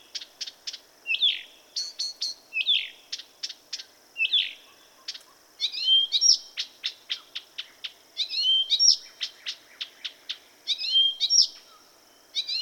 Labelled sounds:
Blyth's Reed Warbler (Acrocephalus dumetorum)